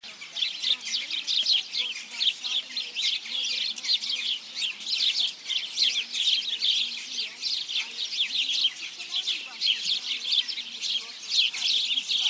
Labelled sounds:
House Sparrow (Passer domesticus)
- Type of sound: call, song
- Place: Warszawa, Warszawa, mazowieckie, Poland
- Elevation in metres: 110
- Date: 2015-01-17 15:40